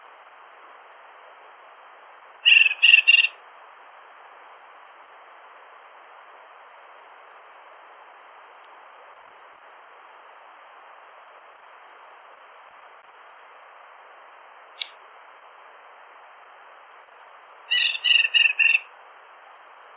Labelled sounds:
White-breasted Nuthatch (Sitta carolinensis)
- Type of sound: call
- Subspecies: tenuissima
- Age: adult
- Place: Big Pine Canyon, Inyo County, California, United States
- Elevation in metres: 2300
- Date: 2019-11-18 09:30
- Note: Jeffrey Pine Forest Tascam DR-05 Audacity